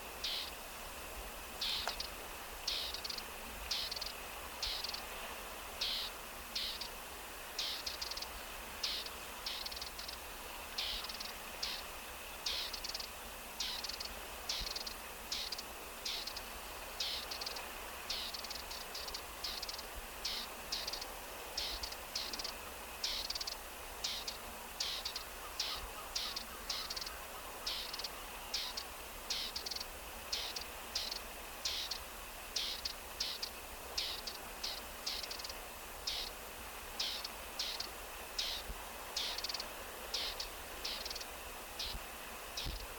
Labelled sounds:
Dartford Warbler (Curruca undata)
- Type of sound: call